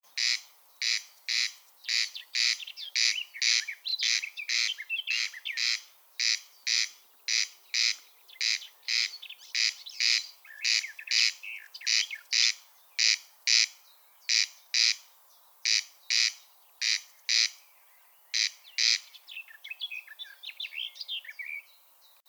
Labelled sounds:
Corn Crake (Crex crex)
- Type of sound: song
- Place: Murnauer Moos, Ramsach W Ähndl, near Murnau am Staffelsee, Garmisch-Partenkirchen, Oberbayern, Bayern, Germany
- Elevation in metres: 600
- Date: 2018-06-15 07:57
- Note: sings very near our way, but not to see. Cut of a longer recording. Two more Crex crex were singing in this area, but farer away